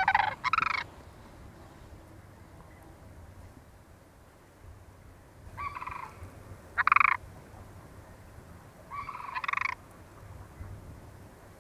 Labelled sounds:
Sandhill Crane (Antigone canadensis)